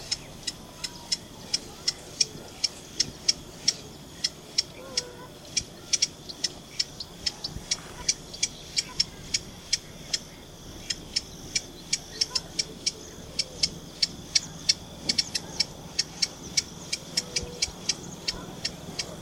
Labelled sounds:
Baikal Bush Warbler (Locustella davidi)
- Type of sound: call
- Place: Maguri-Motapung Beel, Assam, India
- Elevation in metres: 110
- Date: 2015-12-30 07:00
- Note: Single note calls